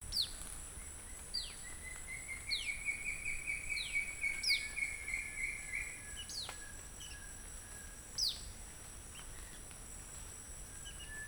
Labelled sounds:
Dot-winged Antwren (Microrhopias quixensis)
- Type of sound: call
- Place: Pipeline Road, Soberania National Park, Panama
- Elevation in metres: 70
- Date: 2017-05-06 07:29